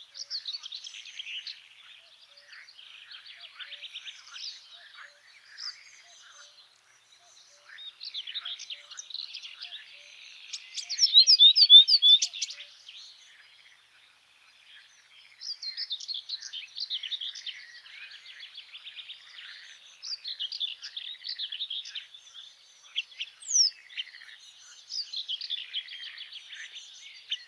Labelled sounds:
Blyth's Reed Warbler (Acrocephalus dumetorum)